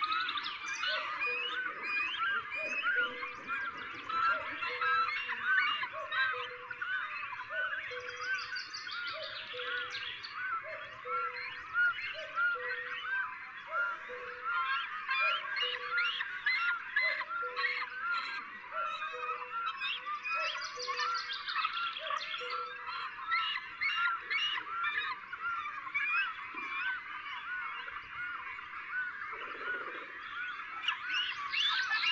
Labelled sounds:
Great Cormorant (Phalacrocorax carbo)